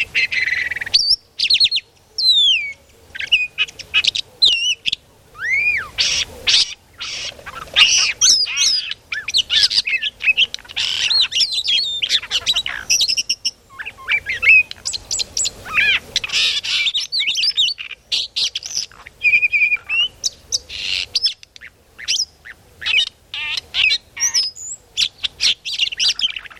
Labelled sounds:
Mocking Cliff Chat (Thamnolaea cinnamomeiventris)
- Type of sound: song